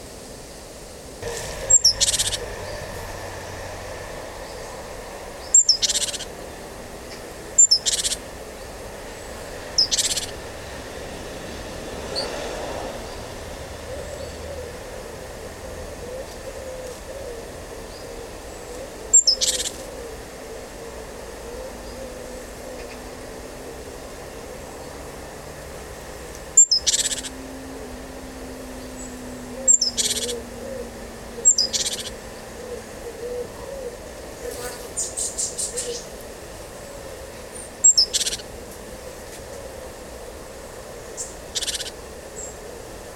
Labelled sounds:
Great Tit (Parus major)
- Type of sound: call
- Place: la Ville Allio Plourhan, Côtes-d'Armor, Bretagne, France
- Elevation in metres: 80
- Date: 2022-09-13 17:00